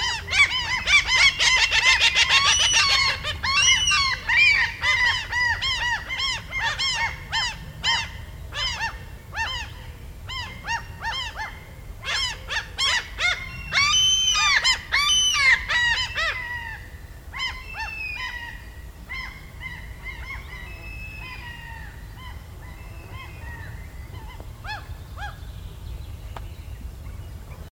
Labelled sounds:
Common Gull (Larus canus)
- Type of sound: call